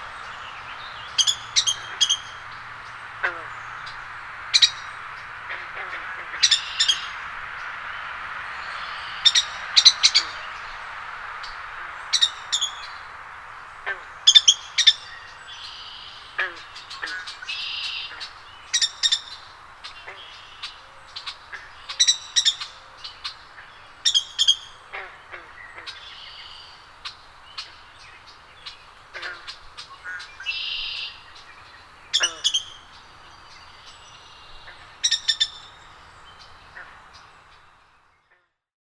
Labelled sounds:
Virginia Rail (Rallus limicola)
- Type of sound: call